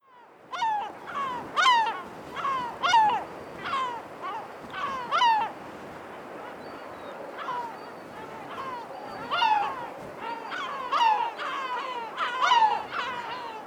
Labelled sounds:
Yellow-legged Gull (Larus michahellis)
- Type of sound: call, flight call
- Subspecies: michahellis
- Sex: female, male
- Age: juvenile
- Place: Marseille, Bouches-du-Rhône, Provence-Alpes-Côte d'Azur, France
- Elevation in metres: 40
- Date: 2015-07-13 21:00
- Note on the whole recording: Birds calling and surfing on a strong wind at dusk. High-pass filter (300Hz, 12dB)